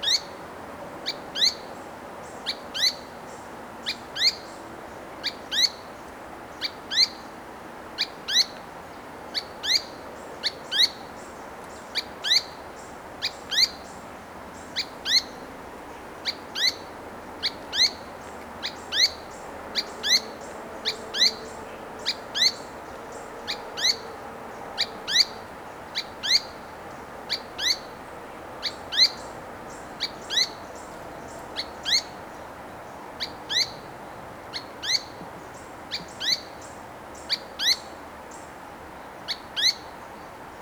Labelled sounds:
Azara's Spinetail (Synallaxis azarae)
- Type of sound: song